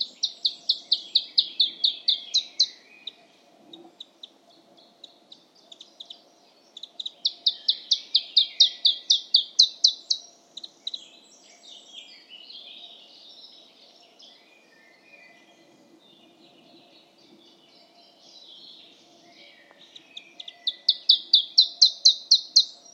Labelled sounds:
Iberian Chiffchaff (Phylloscopus ibericus)
- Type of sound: song